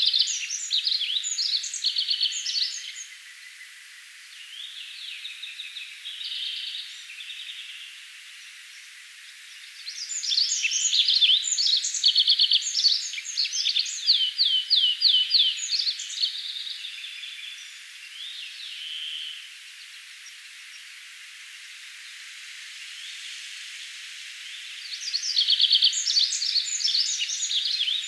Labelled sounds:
Olive-backed Pipit (Anthus hodgsoni)
- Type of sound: song